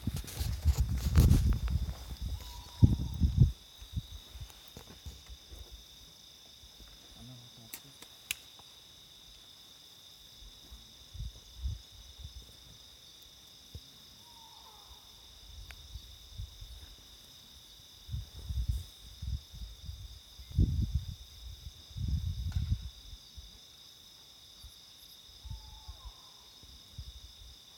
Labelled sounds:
Spot-bellied Eagle-Owl (Bubo nipalensis)
- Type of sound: call
- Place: Nallamalla Forest, Mahabubnagar, Telangana, India
- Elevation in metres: 650
- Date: 2017-10-29 02:00